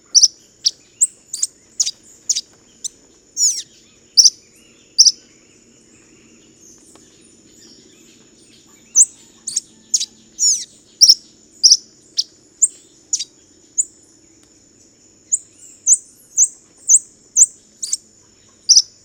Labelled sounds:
Scaly-breasted Hummingbird (Phaeochroa cuvierii)
- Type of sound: song